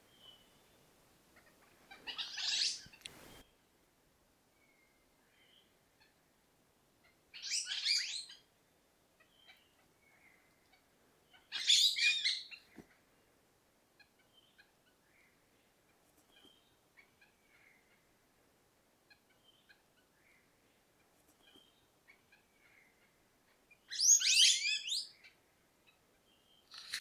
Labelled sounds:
Scimitar-winged Piha (Lipaugus uropygialis)
- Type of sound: posible lek